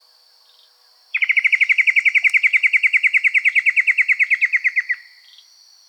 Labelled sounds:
Giant Antshrike (Batara cinerea)
- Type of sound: call
- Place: São Bernardo do Campo, São Bernardo do Campo, São Paulo, Brazil
- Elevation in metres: 750
- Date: 2018-09-20 17:00